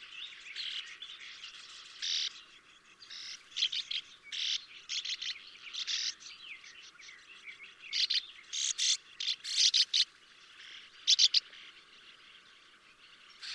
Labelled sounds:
Sand Martin (Riparia riparia)
- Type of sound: call